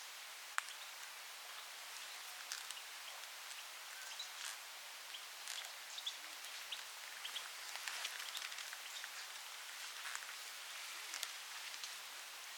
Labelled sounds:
European Goldfinch (Carduelis carduelis)
- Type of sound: flight call
- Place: Wallnau Waterfowl Reserve - Fehmarn, Schleswig-Holstein, Germany
- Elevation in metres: 4
- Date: 2016-09-18 12:30